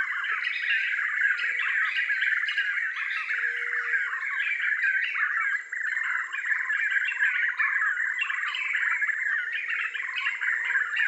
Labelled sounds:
Black-fronted Nunbird (Monasa nigrifrons)